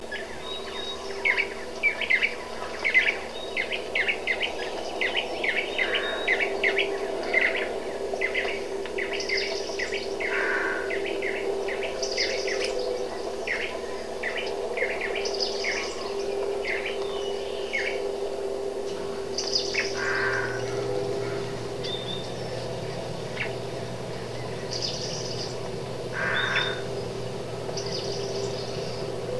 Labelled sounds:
Northern White-fringed Antwren (Formicivora intermedia)
- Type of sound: call
- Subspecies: intermedia
- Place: Morrocoy NP, Falcon 0 -, Venezuela
- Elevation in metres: 100
- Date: 1996-11-17 07:00